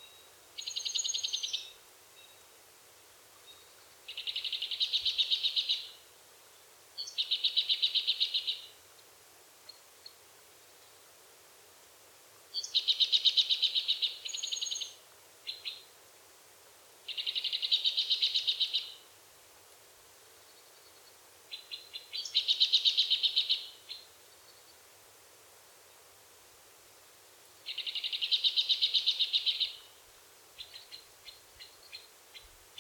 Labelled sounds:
Two-barred Crossbill (Loxia leucoptera)